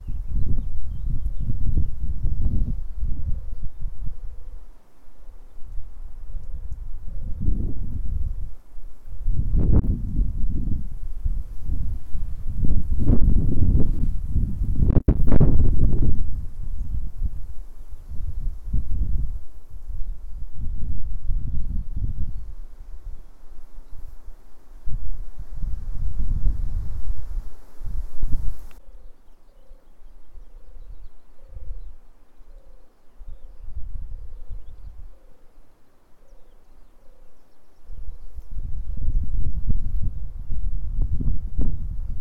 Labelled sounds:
European Turtle Dove (Streptopelia turtur)
- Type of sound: song
- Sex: male
- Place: Martin Down NR, New Forest District, Hampshire, England, United Kingdom
- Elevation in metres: 150
- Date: 2020-06-27 19:00
- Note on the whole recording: Unmodified recording using Tascam DR-05x One in clump of dense bushes at the edge of ancient chalk meadows